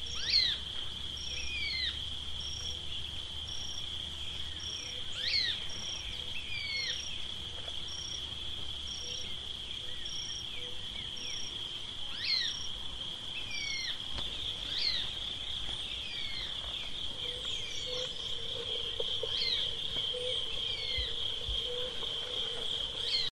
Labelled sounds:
Maranon Spinetail (Synallaxis maranonica)
- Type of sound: song